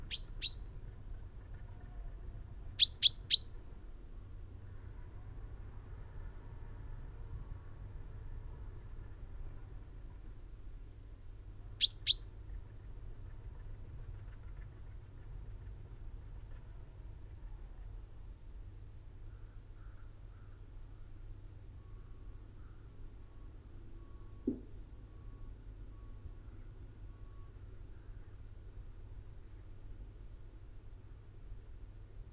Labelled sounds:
Common Chaffinch (Fringilla coelebs)
- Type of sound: call
- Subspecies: coelebs
- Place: Ryedale District (near Helperthorpe), North Yorkshire, England, United Kingdom
- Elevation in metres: 80
- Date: 2021-01-26 09:43